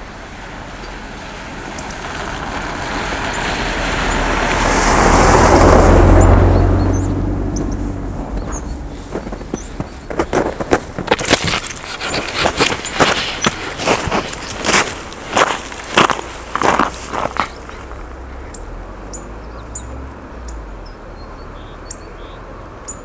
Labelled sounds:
Hawfinch (Coccothraustes coccothraustes)
- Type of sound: song